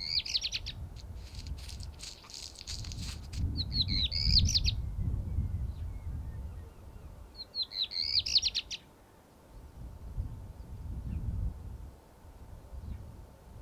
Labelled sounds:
Black Redstart (Phoenicurus ochruros)